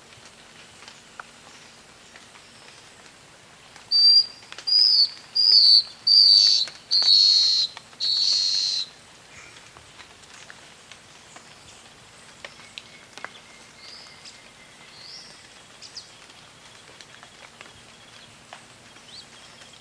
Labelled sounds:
Scaled Antbird (Drymophila squamata)
- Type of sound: song